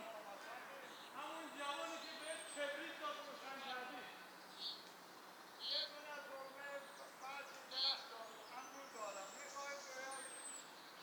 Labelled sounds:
Common Chaffinch (Fringilla coelebs)